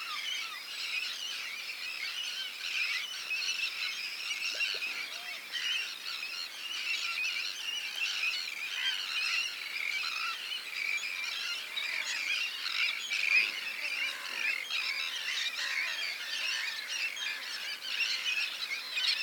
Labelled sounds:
Sandwich Tern (Thalasseus sandvicensis)
- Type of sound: flight call